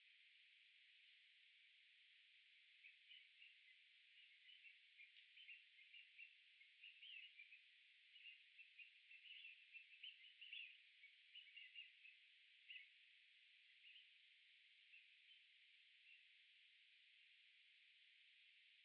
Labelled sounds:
Eurasian Wigeon (Mareca penelope)
- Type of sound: nocturnal flight call
- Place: Nijmegen, Nijmegen, Gelderland, Netherlands
- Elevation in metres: 30
- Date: 2021-03-23 20:46